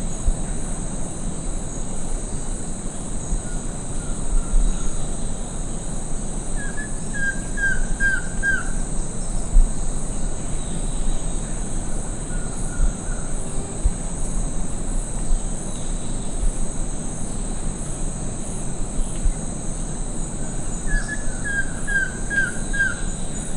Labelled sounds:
Collared Trogon (Trogon collaris)
- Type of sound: song